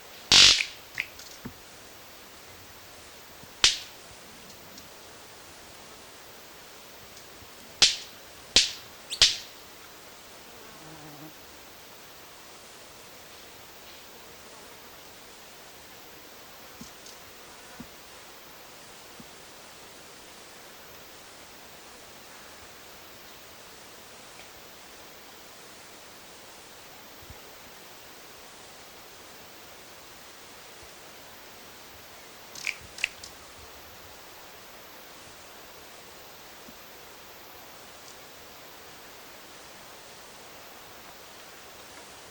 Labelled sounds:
White-collared Manakin (Manacus candei)
- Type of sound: song